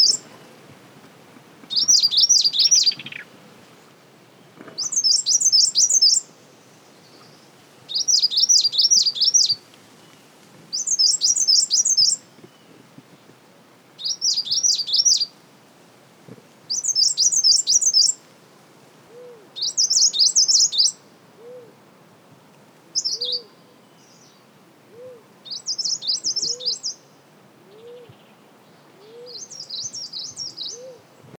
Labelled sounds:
Blyth's Leaf Warbler (Phylloscopus reguloides)
- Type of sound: song